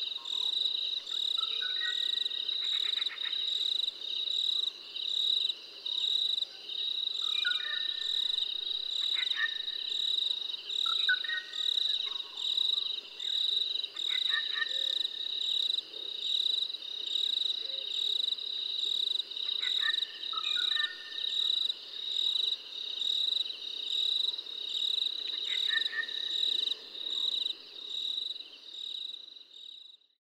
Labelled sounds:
Rufous Treepie (Dendrocitta vagabunda)
- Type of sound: call